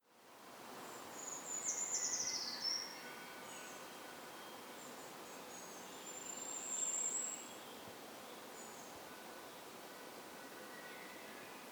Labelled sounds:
Eurasian Treecreeper (Certhia familiaris)
- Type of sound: song
- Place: Parlan, Cantal, Auvergne-Rhône-Alpes, France
- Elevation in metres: 750
- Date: 2019-06-09 14:10